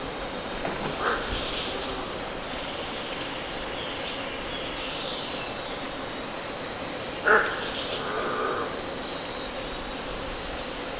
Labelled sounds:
Palm-nut Vulture (Gypohierax angolensis)
- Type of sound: call
- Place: Ngezi Forest, Pemba North Region, Pemba island, Tanzania
- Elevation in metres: 30
- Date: 2021-01-14 06:15
- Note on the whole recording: Volume up and stop band filter